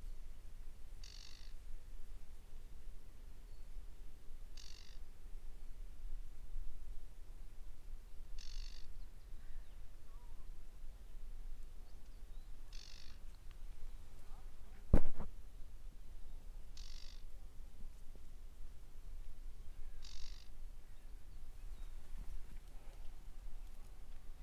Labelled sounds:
Blyth's Reed Warbler (Acrocephalus dumetorum)
- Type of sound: call